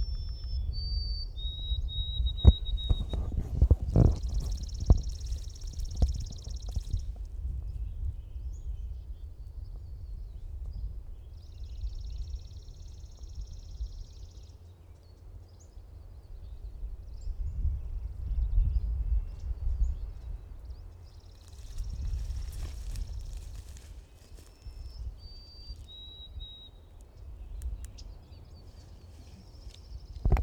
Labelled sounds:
White-throated Sparrow (Zonotrichia albicollis)
- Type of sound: song